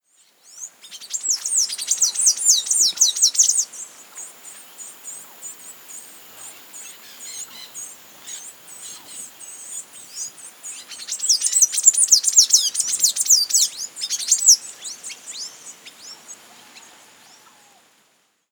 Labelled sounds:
Palm Tanager (Thraupis palmarum)
- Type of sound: song
- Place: Mariato District (near Santiago), Provincia de Veraguas, Panama
- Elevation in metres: 20
- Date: 2020-03-11 17:00